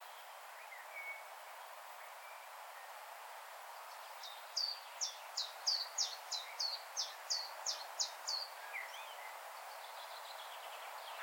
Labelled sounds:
Common Chiffchaff (Phylloscopus collybita)
- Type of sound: song
- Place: Neuburg-Schrobenhausen (near Neuburg), Oberbayern, Bayern, Germany
- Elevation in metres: 380
- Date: 2015-03-29 05:00
- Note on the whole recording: -near the rim of mixed forest in an 'snag-tree area'-- sound was trapped! -- "Vielen Dank an Hr. Maximilian R.! -der meinen recorder Vorort Brachte"